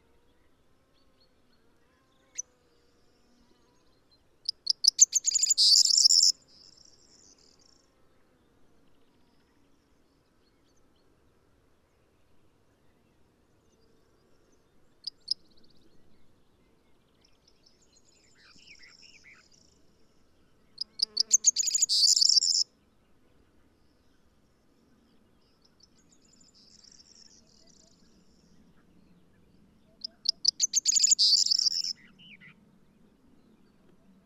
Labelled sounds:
Corn Bunting (Emberiza calandra)
- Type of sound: song